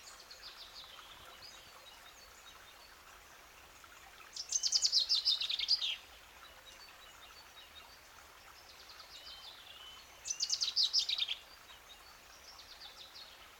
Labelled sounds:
Common Chaffinch (Fringilla coelebs)